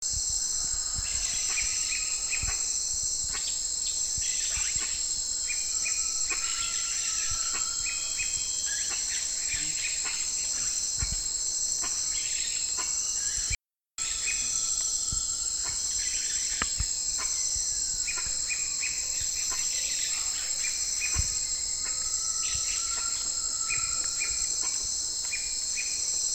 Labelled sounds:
Razor-billed Curassow (Mitu tuberosum)
- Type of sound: alarm call
- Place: San Juan de Yanayacu, Loreo, Peru
- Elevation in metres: 100
- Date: 2013-07-26 16:30